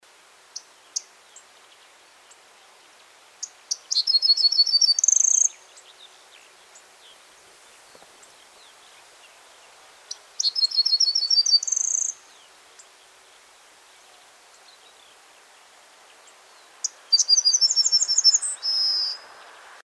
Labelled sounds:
Corn Bunting (Emberiza calandra)
- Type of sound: song
- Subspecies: calandra
- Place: Bebertal, Sachsen-Anhalt, Germany
- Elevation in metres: 100
- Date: 2008-06-27 20:00
- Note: mixed singer (Emberiza calandra + Emberiza citrinella)